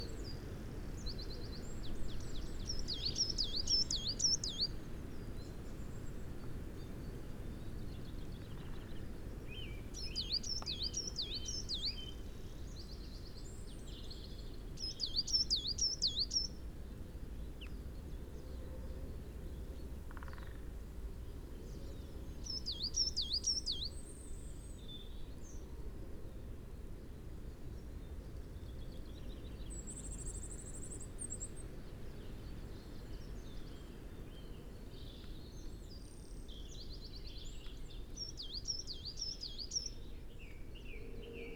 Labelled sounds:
Coal Tit (Periparus ater)
- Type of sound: call
- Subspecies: britannicus
- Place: Ryedale District, (near West Lutton), North Yorkshire, England, United Kingdom
- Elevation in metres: 100
- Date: 2019-03-22 07:12